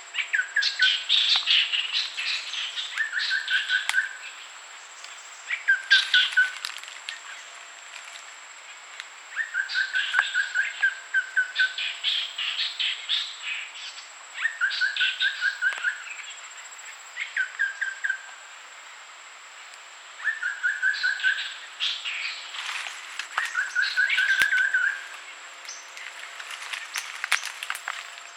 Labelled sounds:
Pin-striped Tit-Babbler (Mixornis gularis)
- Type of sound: call